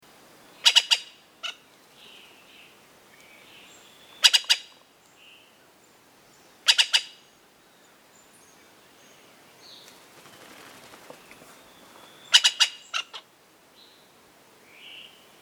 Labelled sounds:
White-tailed Jay (Cyanocorax mystacalis)
- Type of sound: call
- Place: Jorupe NR, Loja, Ecuador
- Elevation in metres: 650
- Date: 2018-03-26